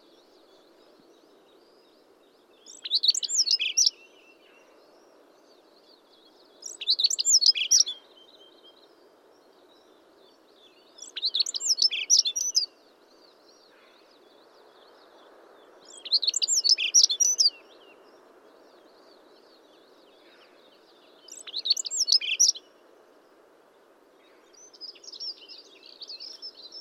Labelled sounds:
Dunnock (Prunella modularis)
- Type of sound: song